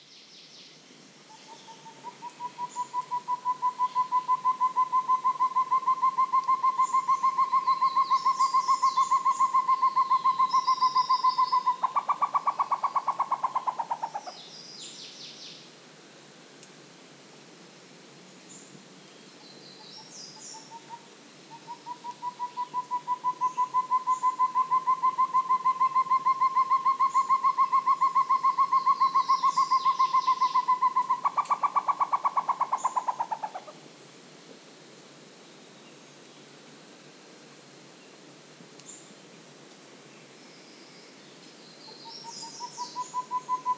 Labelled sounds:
Short-tailed Antthrush (Chamaeza campanisona)
- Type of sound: song
- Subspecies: campanisona
- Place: Lagoa Suja, Brazil
- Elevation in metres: 1000
- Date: 2022-09-20 6:12